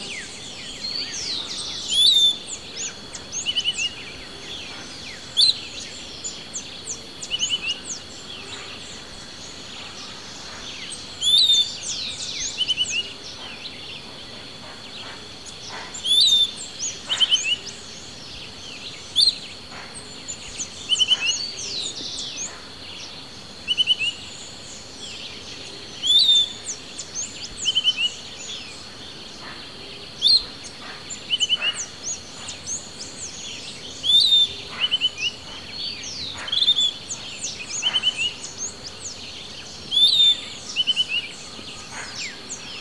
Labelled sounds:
Piratic Flycatcher (Legatus leucophaius)
- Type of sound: song